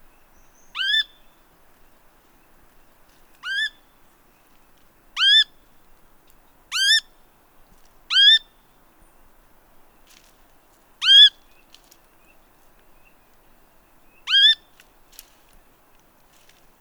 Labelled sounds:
Rufous Spinetail (Synallaxis unirufa)
- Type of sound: call